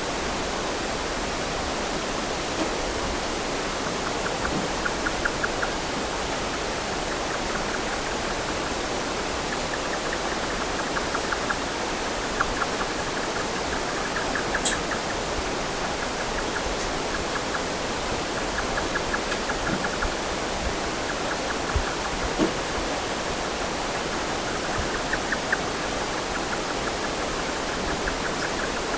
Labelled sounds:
Grey Nightjar (Caprimulgus jotaka)
- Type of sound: song